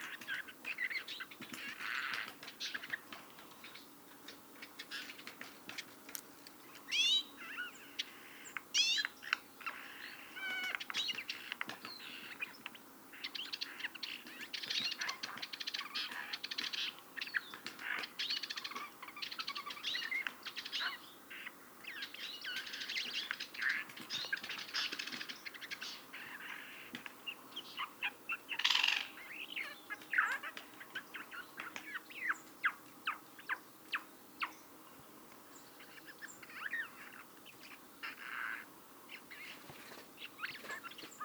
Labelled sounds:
Eurasian Jay (Garrulus glandarius)